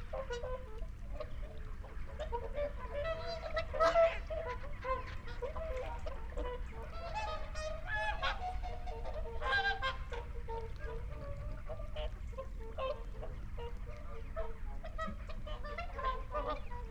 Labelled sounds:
Whooper Swan (Cygnus cygnus)